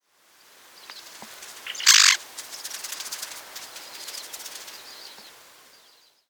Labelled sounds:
Ring Ouzel (Turdus torquatus)
- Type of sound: flight call
- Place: Træna, Nordland, Norway
- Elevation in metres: 0
- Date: 2015-05-21 10:30